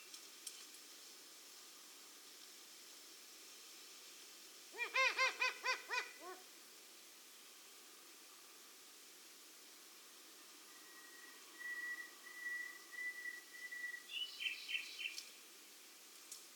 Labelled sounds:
Eurasian Eagle-Owl (Bubo bubo)
- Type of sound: call
- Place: Santa Coloma de Queralt, Catalunya, Spain
- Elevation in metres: 700
- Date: 2021-05-08 03:45